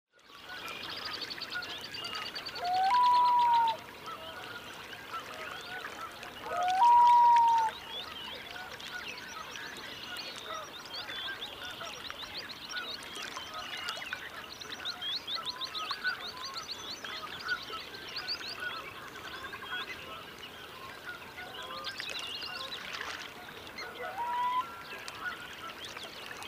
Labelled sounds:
Common Loon (Gavia immer)
- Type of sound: call
- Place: Crex Meadows Wildlife Area, Burnett County, Wisconsin, United States
- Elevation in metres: 280
- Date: 2011-05-23 06:04